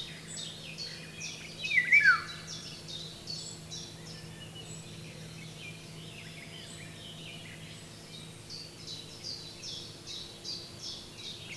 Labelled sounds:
Eurasian Golden Oriole (Oriolus oriolus)